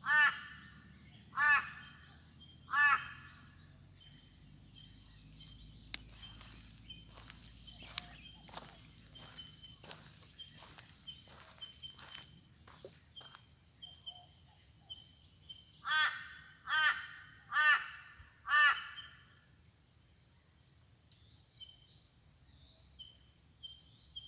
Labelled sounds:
Torresian Crow (Corvus orru)
- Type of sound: song